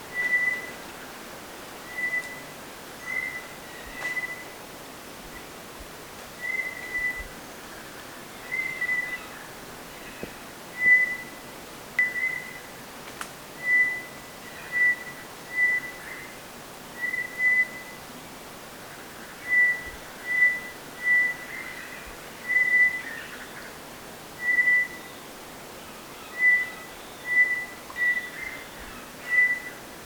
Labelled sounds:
Dark Batis (Batis crypta)
- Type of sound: call